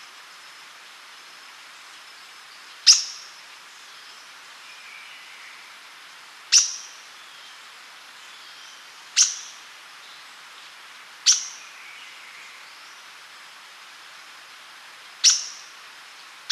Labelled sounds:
Black-tailed Leaftosser (Sclerurus caudacutus)